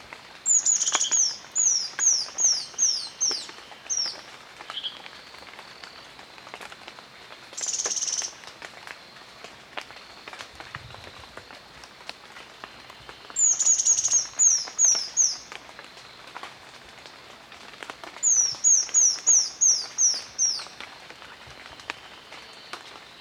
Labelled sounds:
White-eyed Stipplethroat (Epinecrophylla leucophthalma)